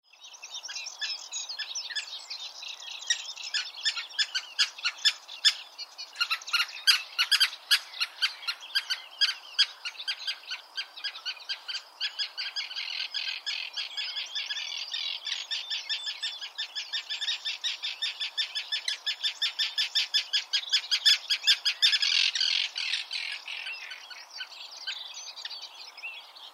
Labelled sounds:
Common Tern (Sterna hirundo)
- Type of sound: begging call, call
- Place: Buytenpark west, Zoetermeer, ZH, Netherlands
- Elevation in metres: -5
- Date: 2013-06-25 06:00
- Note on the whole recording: Cruising adult chased by two juveniles flying overhead. - [52.073, 4.451]